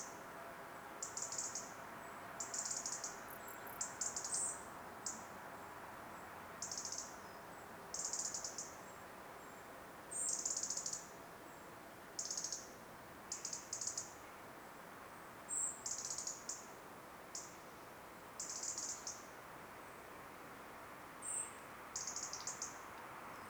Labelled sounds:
European Robin (Erithacus rubecula)